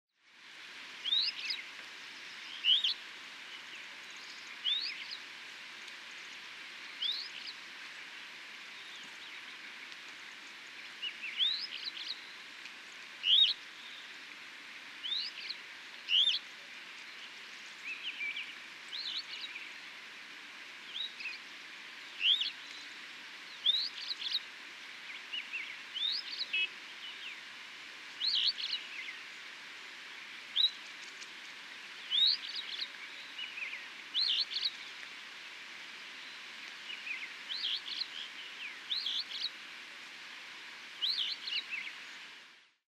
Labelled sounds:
Streaked Rosefinch (Carpodacus rubicilloides)
- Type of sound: song
- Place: Monastery south of Lhasa, China
- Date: 2019-07-24 12:00